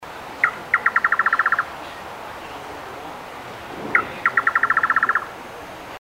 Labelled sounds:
Madagascar Nightjar (Caprimulgus madagascariensis)
- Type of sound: song
- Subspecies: madagascariensis
- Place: Parc Mosa, Ifaty, Toliara, Madagascar
- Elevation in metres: 20
- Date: 2013-11-13 05:00